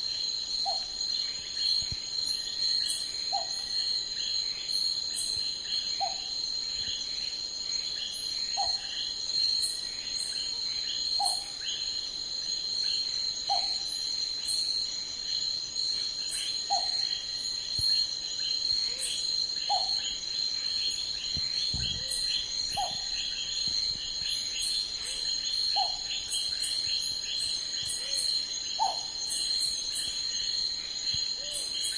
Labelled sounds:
Luzon Hawk-Owl (Ninox philippensis)
- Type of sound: song